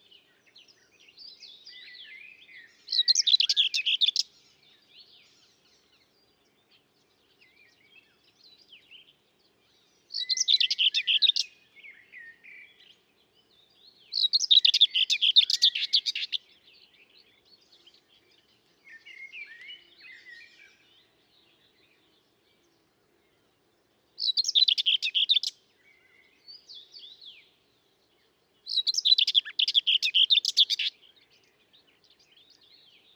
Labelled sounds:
Common Whitethroat (Curruca communis)
- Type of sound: song